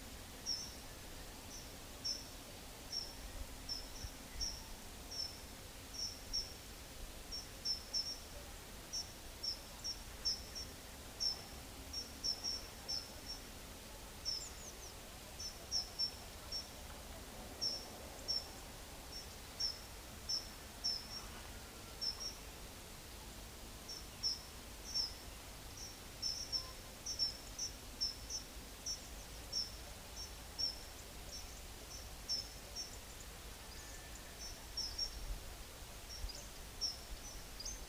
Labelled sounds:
Dunnock (Prunella modularis)
- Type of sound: call